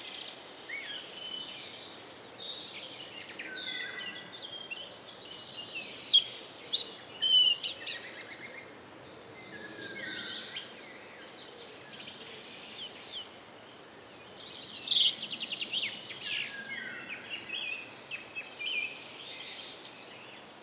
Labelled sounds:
Collared Flycatcher (Ficedula albicollis)
- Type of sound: song